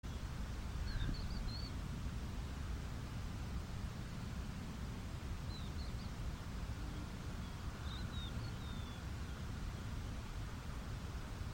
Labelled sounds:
Crested Lark (Galerida cristata)
- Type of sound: song
- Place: Benevento, Provincia di Benevento, Campania, Italy
- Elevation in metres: 110
- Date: 2016-04-06 09:30